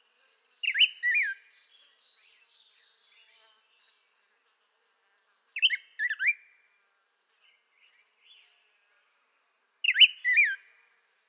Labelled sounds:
Yellow Grosbeak (Pheucticus chrysopeplus)